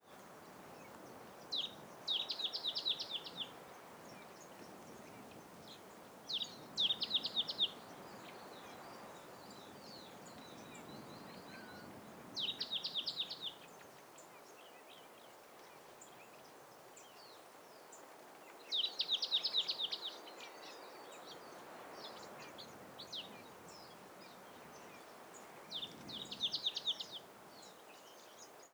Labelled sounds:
Hume's Treecreeper (Certhia manipurensis)
- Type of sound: subsong
- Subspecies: manipurensis
- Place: Mt. Victoria summit, Myanmar
- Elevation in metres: 3050
- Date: 2020-03-06 14:50
- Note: Classified as a subsong in comparison with XC843340